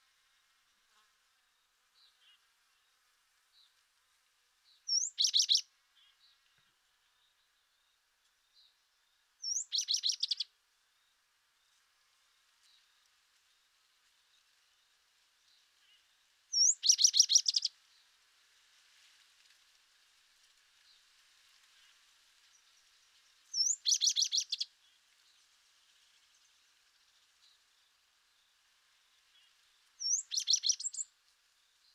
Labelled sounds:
Oaxaca Sparrow (Aimophila notosticta)
- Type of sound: song